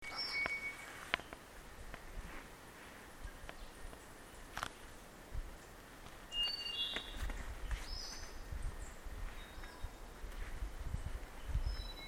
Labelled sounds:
Black-faced Solitaire (Myadestes melanops)
- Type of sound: song
- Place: Sendero los Quetzales (Cerro Punta side), Panama
- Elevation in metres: 2300
- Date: 2019-08-22 07:00